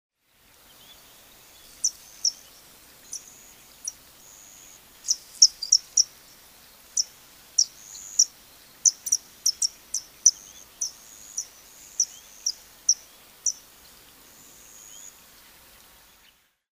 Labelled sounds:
White-rumped Sandpiper (Calidris fuscicollis)
- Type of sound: flight call
- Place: Merritt Island NWR, Pumphouse Road, Brevard County, Florida, United States
- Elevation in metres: 0
- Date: 2018-05-10 08:38
- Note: flying away